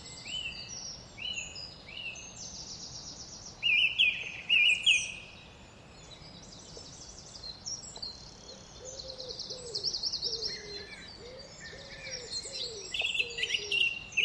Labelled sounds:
Song Thrush (Turdus philomelos)
- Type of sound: song